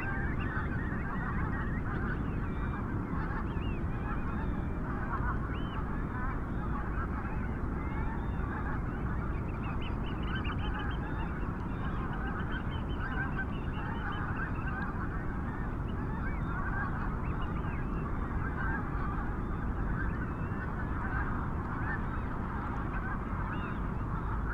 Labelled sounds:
Pink-footed Goose (Anser brachyrhynchus)